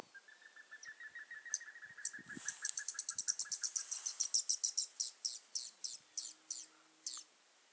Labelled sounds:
Short-billed Canastero (Asthenes baeri)
- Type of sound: song
- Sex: female, male
- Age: adult
- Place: Barra do Quaraí, Rio Grande do Sul, Brazil
- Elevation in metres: 50
- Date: 2023-07-27